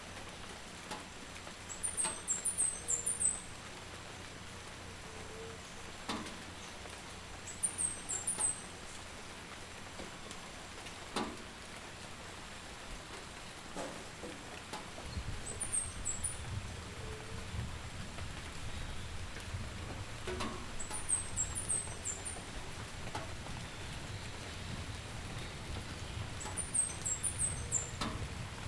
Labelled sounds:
Orange-billed Sparrow (Arremon aurantiirostris)
- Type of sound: song